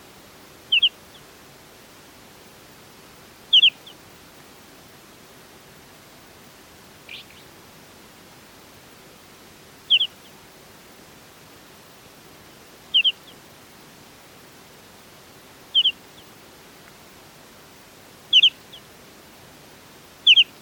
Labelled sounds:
Isabelline Wheatear (Oenanthe isabellina)
- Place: Ereğli, Konya, Turkey
- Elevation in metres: 1000
- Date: 1993-03-30 16:00